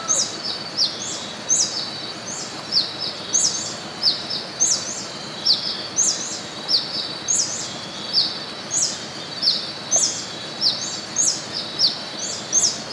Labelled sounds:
Yellow-throated Bush Tanager (Chlorospingus flavigularis)
- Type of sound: dawn song